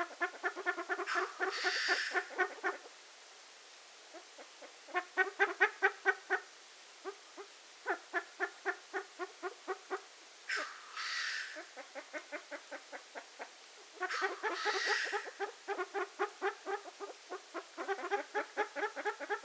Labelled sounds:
Black Grouse (Lyrurus tetrix)